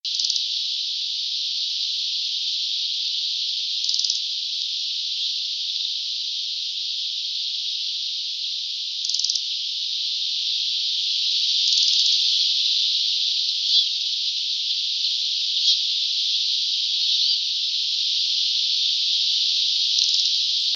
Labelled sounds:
Red-breasted Flycatcher (Ficedula parva)
- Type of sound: call
- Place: Gedser, Gedser bird observatory and ringing station (GFU), Denmark
- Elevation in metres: 2
- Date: 2010-10-14 09:26